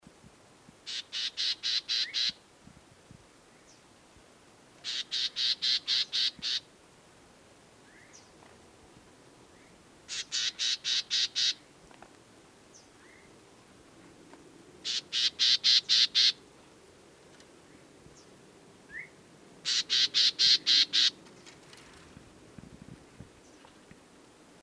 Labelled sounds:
Black-tailed Gnatcatcher (Polioptila melanura)
- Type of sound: song
- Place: Granite Reef, Maricopa County, Arizona, United States
- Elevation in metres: 400
- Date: 2009-03-23 18:33